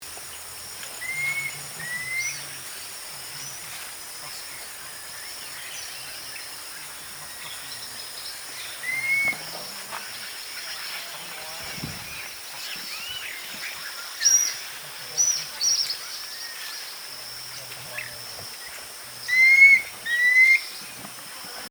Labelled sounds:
Planalto Tyrannulet (Phyllomyias fasciatus)
- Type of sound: song
- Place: Reserva Ecológica de Guapi Açu (REGUA), RJ, Brazil
- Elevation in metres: 30
- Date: 2017-09-02 11:30
- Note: Singing from edge of wetland, about 30ft away